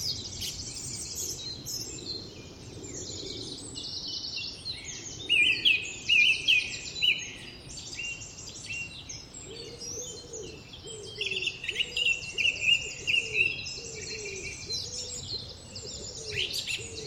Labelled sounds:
Song Thrush (Turdus philomelos)
- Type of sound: song